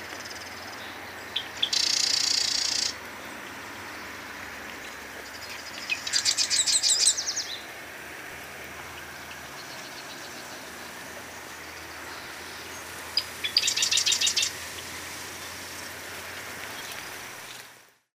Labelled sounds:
Marsh Wren (Cistothorus palustris)
- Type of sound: song